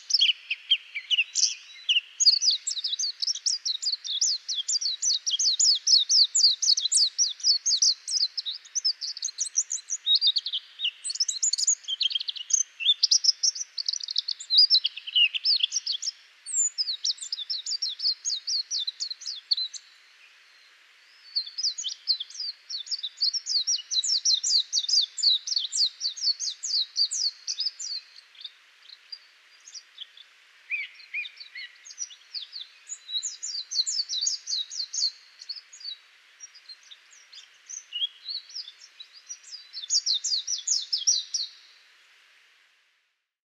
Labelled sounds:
Warbling White-eye (Zosterops japonicus)
- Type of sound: song